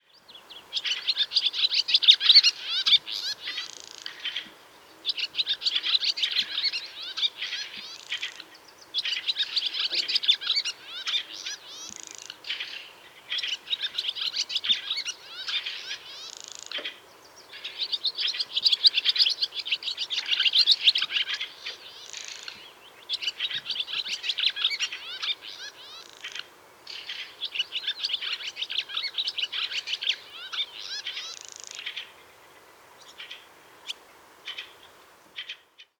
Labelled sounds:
Barn Swallow (Hirundo rustica)
- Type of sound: song
- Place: Sandvika, Lierne, Trøndelag, Norway
- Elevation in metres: 480
- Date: 2021-05-19 11:20